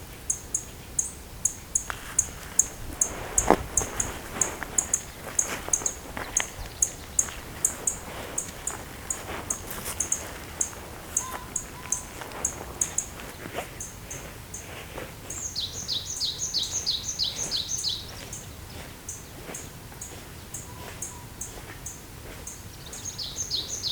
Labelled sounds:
Yellow-throated Bunting (Emberiza elegans)
- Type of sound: alarm call